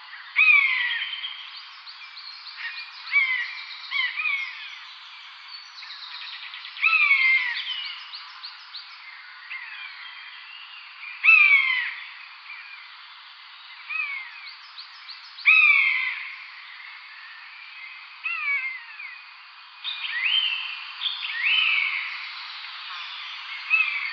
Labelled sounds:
Common Buzzard (Buteo buteo)
- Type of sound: flight call